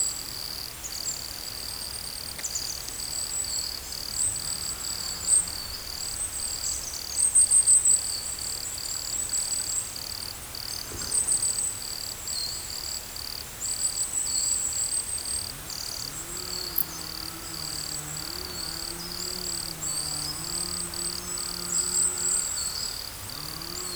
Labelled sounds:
Wood Cricket (Nemobius sylvestris)
- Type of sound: calling song